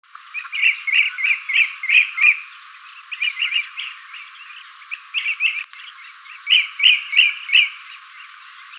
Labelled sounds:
Blue-throated Bee-eater (Merops viridis)
- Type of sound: call
- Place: Khao Din Sor, Chumphon province, Thailand
- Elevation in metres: 200
- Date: 2016-09-29 16:00